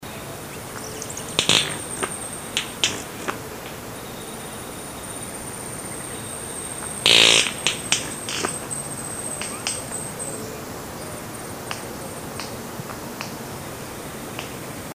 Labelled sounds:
White-bearded Manakin (Manacus manacus)
- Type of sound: wing cliks
- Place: Usina Zillo Lorenzetti - Quatá, Sao Paulo State, Brazil
- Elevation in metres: 550
- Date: 2006-09-28 07:05